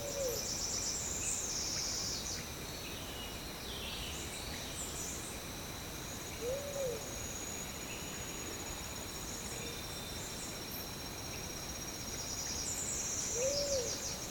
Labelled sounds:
Tolima Dove (Leptotila conoveri)
- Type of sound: song